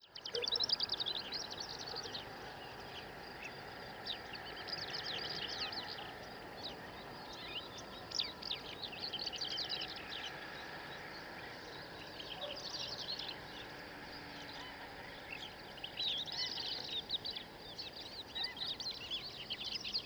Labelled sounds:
Greater Short-toed Lark (Calandrella brachydactyla)
- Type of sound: song
- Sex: male
- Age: adult
- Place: Comarca Metropolitana de Sevilla (near Coria del Río), Seville, Andalusia, Spain
- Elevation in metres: 0
- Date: 2023-06-17 09:00